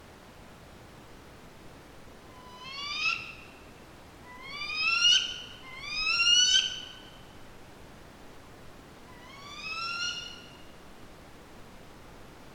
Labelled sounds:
Tawny Owl (Strix aluco)
- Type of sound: call
- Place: Great Britain (near London), Greater London, England, United Kingdom
- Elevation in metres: 70
- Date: 2020-11-29 02:30